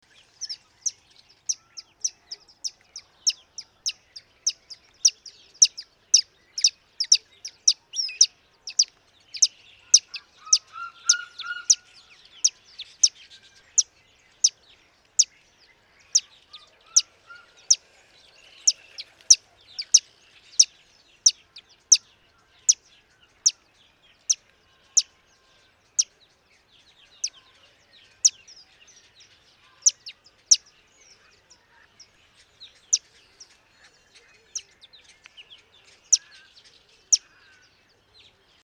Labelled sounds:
Malachite Kingfisher (Corythornis cristatus)
- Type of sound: call
- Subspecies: galeritus
- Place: Lake Awassa, Ethiopia
- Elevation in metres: 1700
- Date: 2015-01-09 16:30
- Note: calls from a pair of birds perched on small twigs and the tops of reeds along the marshy edge of a large lake